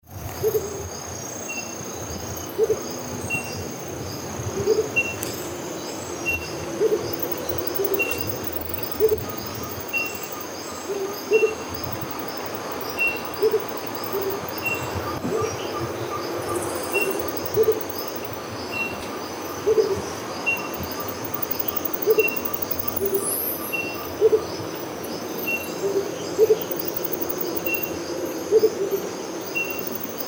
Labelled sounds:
Amazonian Motmot (Momotus momota)
- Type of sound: song
- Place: Pantiacolla Lodge, Madre de Dios, Peru
- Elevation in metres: 420
- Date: 2019-09-28 05:10
- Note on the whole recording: One individual featured in XC544908